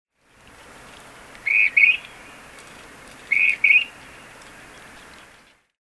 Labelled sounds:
Western Grebe (Aechmophorus occidentalis)
- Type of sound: song
- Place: Bill Williams Rv, NWR, HQ and Delta, La Paz County, Arizona, United States
- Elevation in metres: 140
- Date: 2018-01-17 11:09